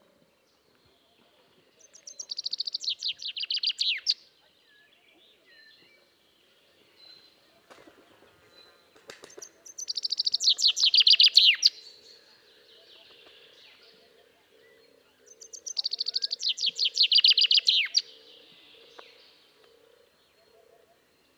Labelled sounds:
Common Chaffinch (Fringilla coelebs)
- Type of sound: song
- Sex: male
- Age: adult
- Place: Akseki, Antalya, Turkey
- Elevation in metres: 1100
- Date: 2023-05-07 09:00